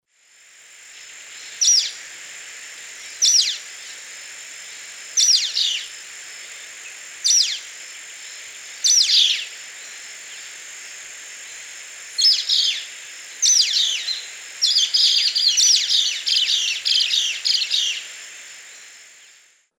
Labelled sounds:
Social Flycatcher (Myiozetetes similis)
- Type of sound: excited calls, song
- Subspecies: grandis
- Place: Esmeraldas: Playa de Oro, village and vicinity, Río Santiago, Ecuador
- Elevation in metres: 60